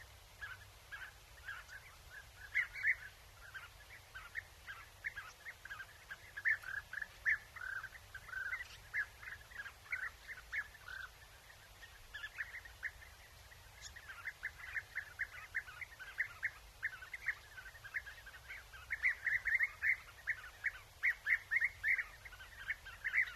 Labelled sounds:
European Bee-eater (Merops apiaster)